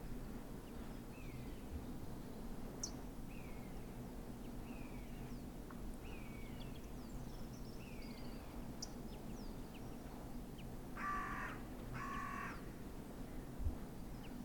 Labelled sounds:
Yellowhammer (Emberiza citrinella)
- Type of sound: call